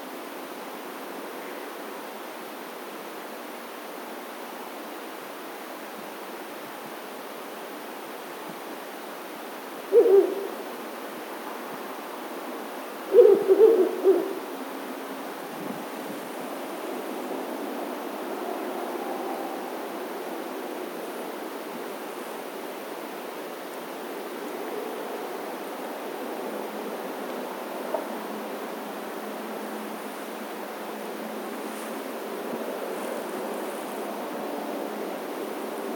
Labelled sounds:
Ural Owl (Strix uralensis)
- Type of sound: song